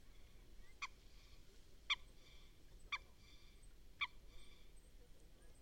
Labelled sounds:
Eurasian Coot (Fulica atra)
- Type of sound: call
- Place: Sylt, Schleswig-Holstein, Germany
- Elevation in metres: 0
- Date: 2016-10-23 12:30